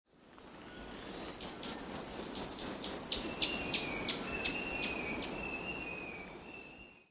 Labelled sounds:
White-eared Ground Sparrow (Melozone leucotis)
- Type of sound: call
- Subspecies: leucotis
- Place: Reserva Curi-cancha, Costa Rica
- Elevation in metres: 1400
- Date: 2017-05-07 08:30
- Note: A pair feeding on the ground, responded with call to a one-time play back